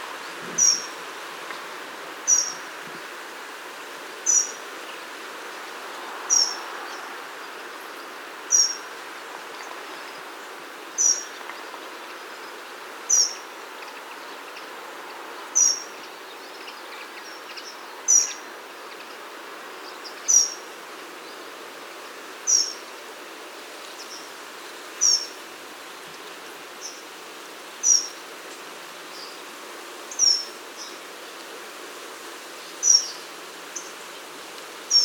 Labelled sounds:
Dunnock (Prunella modularis)
- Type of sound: call
- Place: Gedser, Vesterhave, Falster, Denmark
- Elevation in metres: 8
- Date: 2017-08-10 07:04
- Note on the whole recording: Filtering option 'high pass' used in Audacity. In addition, a volume increase applied. Sounds like an juvenile bird